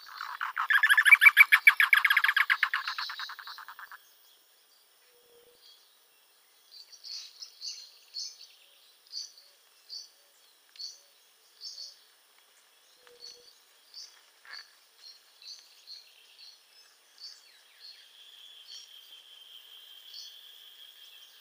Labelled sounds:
Chotoy Spinetail (Schoeniophylax phryganophilus)